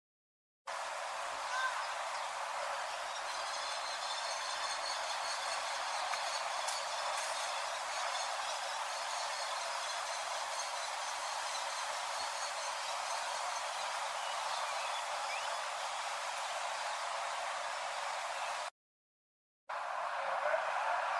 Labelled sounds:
Common Kestrel (Falco tinnunculus)